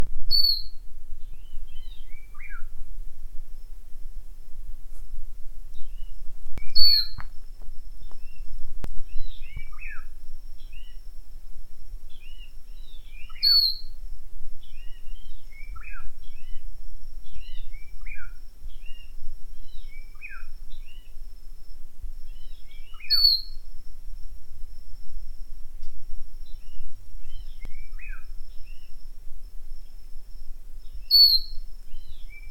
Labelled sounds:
Rufous Casiornis (Casiornis rufus)
- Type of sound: song
- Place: Santa Rita do Novo Destino, Goiás, Chácara Jayrson, Brazil
- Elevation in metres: 500
- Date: 2021-01-07 7:12